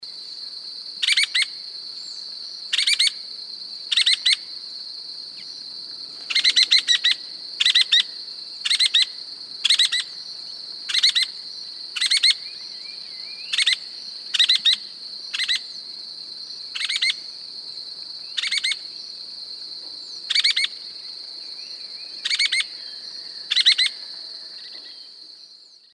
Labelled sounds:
Yellow-fronted Woodpecker (Melanerpes flavifrons)
- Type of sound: song
- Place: Intervales State Park. Residential area, Brazil
- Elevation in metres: 830
- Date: 2004-04-06 17:42
- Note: Low scrub with scattered trees. Two birds